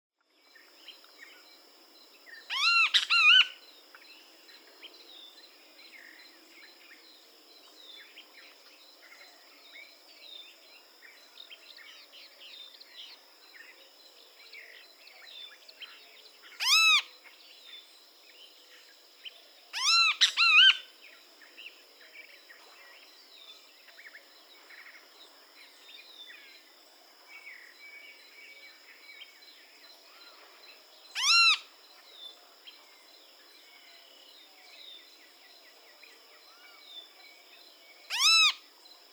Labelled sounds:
Great Kiskadee (Pitangus sulphuratus)
- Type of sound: call
- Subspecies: texanus
- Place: Salineno, Starr Co., TX, United States
- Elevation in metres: 60
- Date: 2012-04-11 06:28